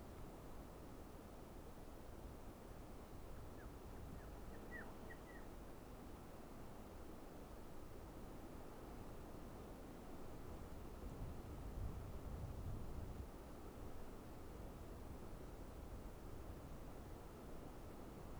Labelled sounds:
Fuegian Snipe (Gallinago stricklandii)
- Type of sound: nocturnal flight call